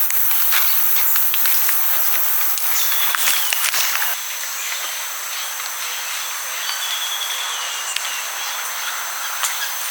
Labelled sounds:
Cinnamon Becard (Pachyramphus cinnamomeus)
- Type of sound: song
- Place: Universidad de Panama Bosque Experimental, Provincia de Darién, Panama
- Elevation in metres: 50
- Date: 2018-03-21 07:45